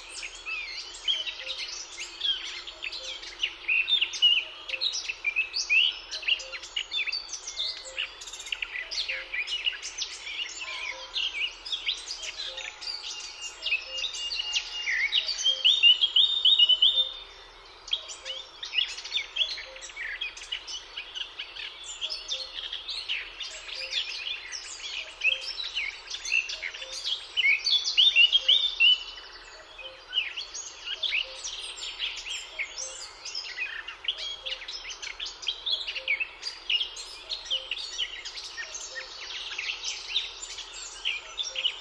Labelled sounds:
Eurasian Blackcap (Sylvia atricapilla)
- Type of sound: song